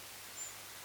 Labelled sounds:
European Robin (Erithacus rubecula)
- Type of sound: nocturnal flight call
- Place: Arrondissement de Lisieux (near Petiville), Calvados, Normandie, France
- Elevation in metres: 20
- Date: 2022-05-26 00:00
- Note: 7khz